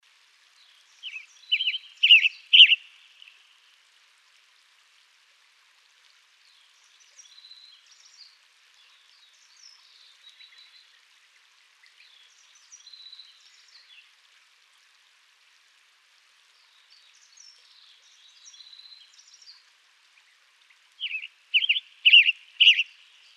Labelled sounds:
Western Tanager (Piranga ludoviciana)
- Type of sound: song
- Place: Cave Creek Canyon, Middle Fork, Chiricahua Mountains, Cochise County, Arizona, United States
- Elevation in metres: 1600
- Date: 2015-05-06 07:53
- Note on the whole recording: singing while foraging in a sycamore tree; could be local breeder or migrant